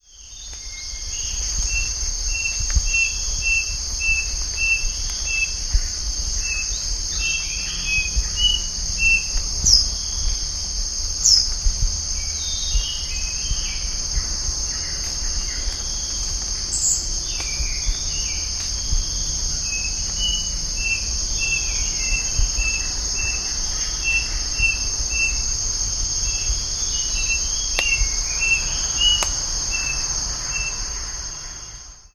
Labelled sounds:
Sumba Flycatcher (Ficedula harterti)
- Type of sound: song
- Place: Km 70, Lewa-Waikabubak Hwy, Sumba, Indonesia
- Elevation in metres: 500
- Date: 2016-04-21 09:30